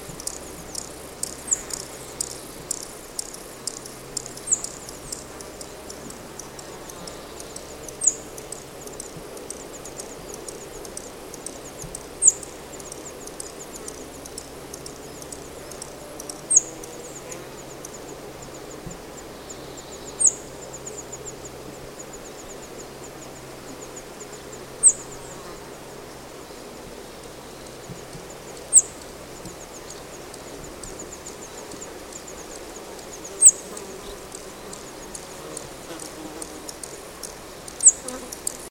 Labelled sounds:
Rock Bunting (Emberiza cia)
- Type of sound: call